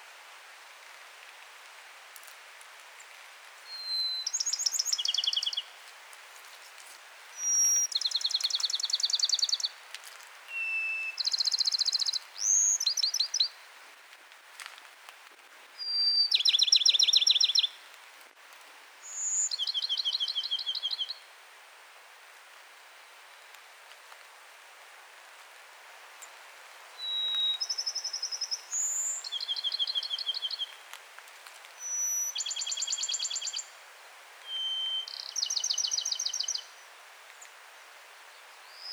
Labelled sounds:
Bachman's Sparrow (Peucaea aestivalis)